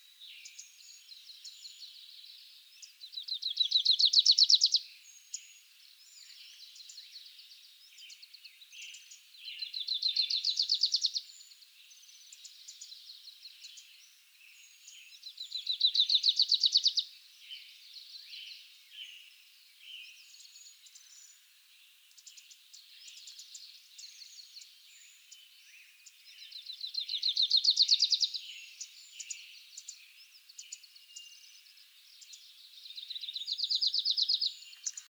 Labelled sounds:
Grace's Warbler (Setophaga graciae)